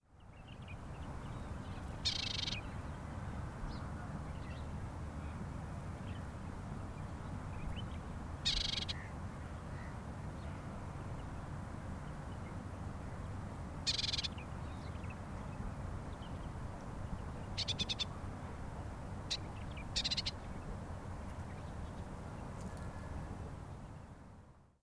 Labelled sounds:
Asian Desert Warbler (Curruca nana)
- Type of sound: call
- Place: Lulu Island, Abu Dhabi, United Arab Emirates
- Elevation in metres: 0
- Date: 2015-11-20 08:00
- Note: One, probably a recently arrived migrant and part of a small fall of the species in the area on that date, in scrubby desert, perching and calling from low palm and bushes